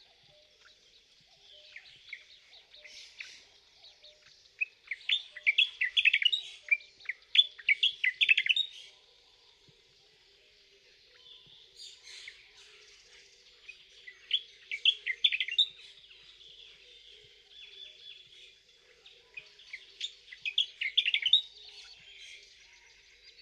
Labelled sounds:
Gray's Grasshopper Warbler (Helopsaltes fasciolatus)
- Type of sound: song